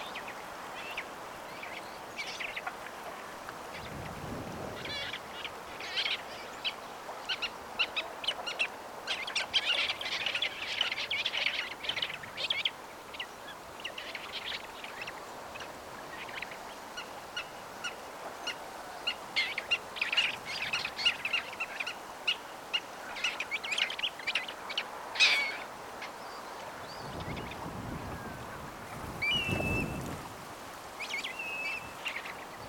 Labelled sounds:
Ruddy Turnstone (Arenaria interpres)